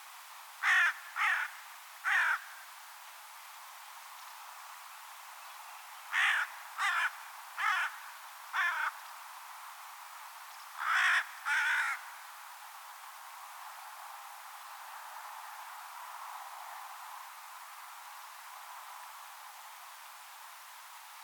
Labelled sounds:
Carrion Crow (Corvus corone)
- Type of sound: call
- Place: Momas, Pyrénées-Atlantiques, Nouvelle-Aquitaine, France
- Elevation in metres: 150
- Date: 2016-08-30 17:30